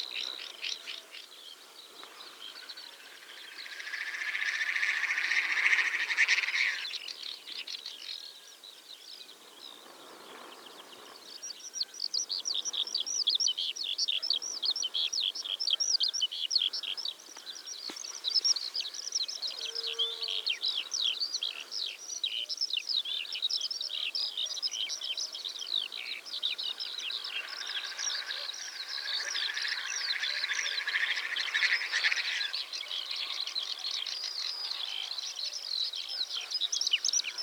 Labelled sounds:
Swinhoe's Snipe (Gallinago megala)